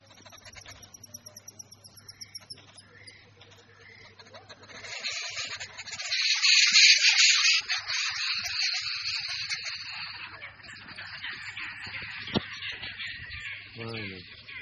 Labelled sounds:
Arrow-marked Babbler (Turdoides jardineii)
- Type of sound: call, song
- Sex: female, male
- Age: adult
- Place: Tarangire safari lodge, Tarangire Np, Tanzania
- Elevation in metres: 1100
- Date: 2023-12-01 18:21
- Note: a family group chatterring after playback